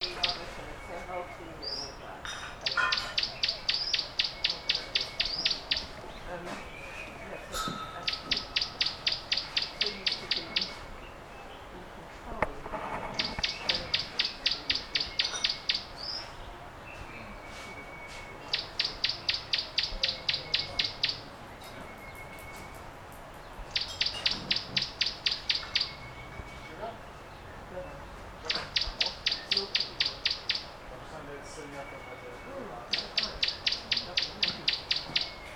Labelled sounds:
Green-backed Camaroptera (Camaroptera brachyura)
- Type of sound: song
- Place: Kruger NP, South Africa
- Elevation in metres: 280
- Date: 2014-04-10 09:30